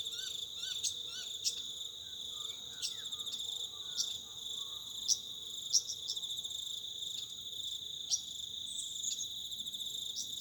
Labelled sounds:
Tawny Grassbird (Cincloramphus timoriensis)
- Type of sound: song